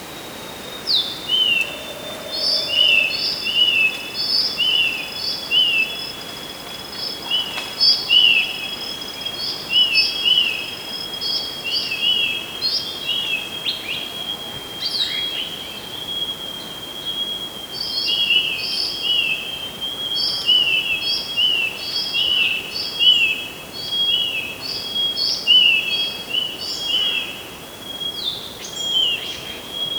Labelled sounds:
Dusky Tit (Melaniparus funereus)
- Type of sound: call, song
- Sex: female, male
- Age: adult
- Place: Kakamega Forest Reserve, Kenya
- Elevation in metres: 1600
- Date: 2023-06-05 07:00